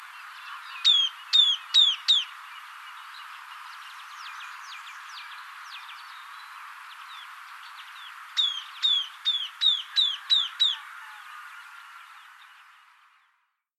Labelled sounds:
Southern Beardless Tyrannulet (Camptostoma obsoletum)
- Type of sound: song
- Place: Vilcabamba, Loja, Ecuador
- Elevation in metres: 1500
- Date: 2014-12-16 07:30